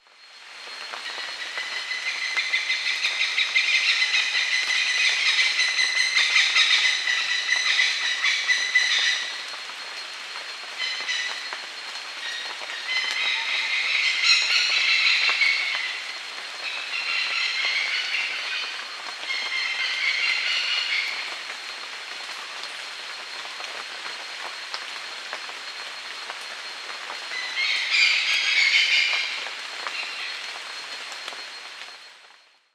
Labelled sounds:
Oriental Pied Hornbill (Anthracoceros albirostris)
- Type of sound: call
- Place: KM 16-18, Kaengkrachan NP, Thailand
- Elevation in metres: 380
- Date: 2014-12-03 07:00